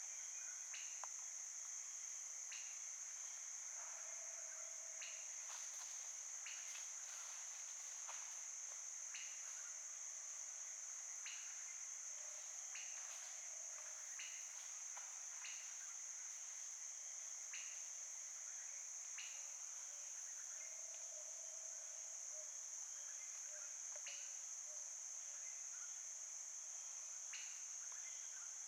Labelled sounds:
Yellow-bellied Wattle-eye (Platysteira concreta)
- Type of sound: call
- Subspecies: graueri
- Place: Kamuzuku, Kasyoha-Kitomi Forest Reserve, Bushenyi, Western Region, Uganda
- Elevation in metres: 1300
- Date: 2013-04-03 09:15